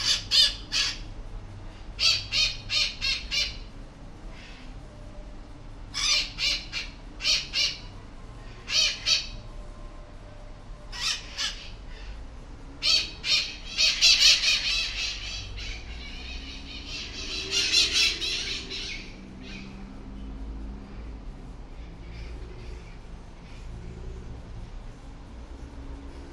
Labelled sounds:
Mitred Parakeet (Psittacara mitratus)